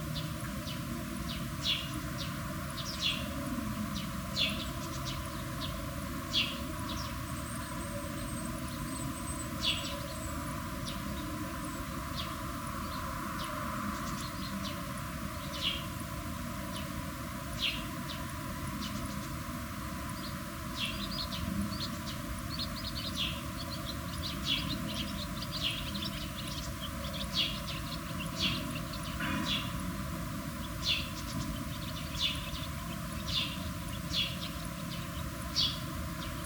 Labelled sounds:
Barn Swallow (Hirundo rustica)
- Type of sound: call, flight call, song
- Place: diedorf, kursana..domizil..'haus vinzenz'/schwaben, bayern, Germany
- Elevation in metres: 500
- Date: 2023-06-04
- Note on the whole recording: "window-recording" ...at my room in Haus vinzenz Kursana. here: ...the Emberiza cirlus appears sometimes...by the horse-meadow infront of my window....shure at highnoon .. evening ..and more rare other times of day. ...there are some higher trees und good bushes in the horse-meadow...all in our farmland-habitat ... also as single-island-edge...in farmlands. at the roof above are Passer domsticus... ... the date here is unshure